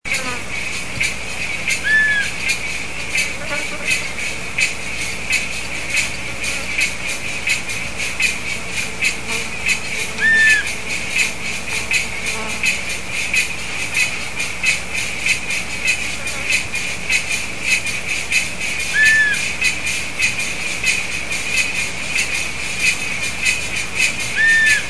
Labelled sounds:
Swainson's Flycatcher (Myiarchus swainsoni)
- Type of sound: call
- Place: Barroquinha, Ceará State, Brazil
- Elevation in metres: 11
- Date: 2006-05-20 16:30